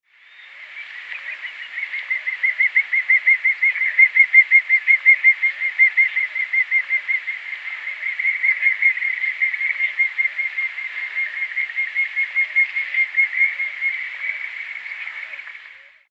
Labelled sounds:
Great Black Hawk (Buteogallus urubitinga)
- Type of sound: song
- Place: San Javier, Santa Fe, Argentina
- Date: 2005-03-11